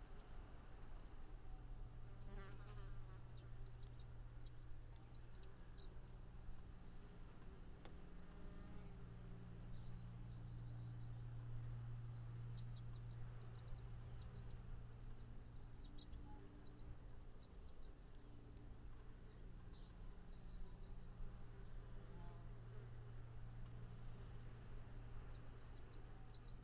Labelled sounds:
Eurasian Wren (Troglodytes troglodytes)
- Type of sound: subsong